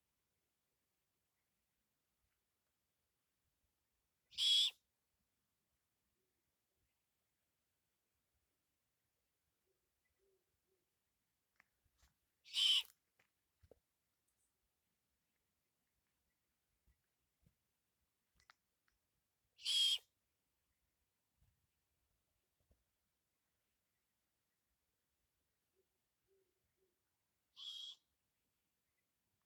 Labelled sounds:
Great Horned Owl (Bubo virginianus)
- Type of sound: call